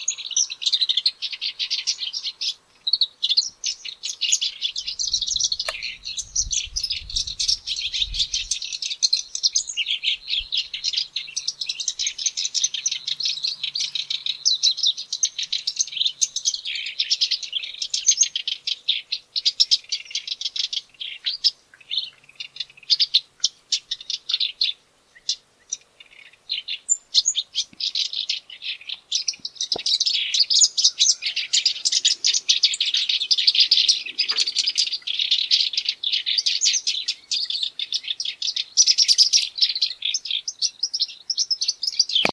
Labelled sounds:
Black-browed Reed Warbler (Acrocephalus bistrigiceps)
- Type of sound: call